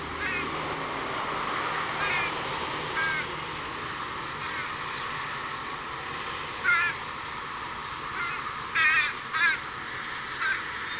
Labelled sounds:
American Crow (Corvus brachyrhynchos)
- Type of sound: begging call
- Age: juvenile
- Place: Flagstaff, Coconino County, Arizona, United States
- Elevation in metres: 2200
- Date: 2020-07-18 07:45